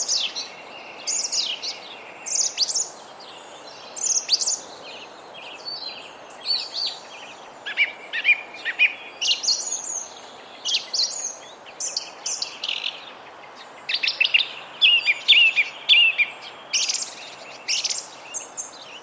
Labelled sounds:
Song Thrush (Turdus philomelos)
- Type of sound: song